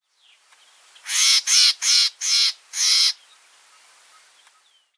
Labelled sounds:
Southern Tchagra (Tchagra tchagra)
- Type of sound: alarm call
- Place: Bathurst, Kap River District, Eastern Cape, South Africa
- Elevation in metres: 190
- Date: 2019-04-13 08:50
- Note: Calling from within tangled scrub